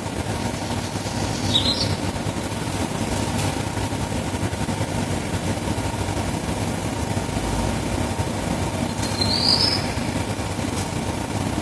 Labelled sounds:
Black Redstart (Phoenicurus ochruros)
- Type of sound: song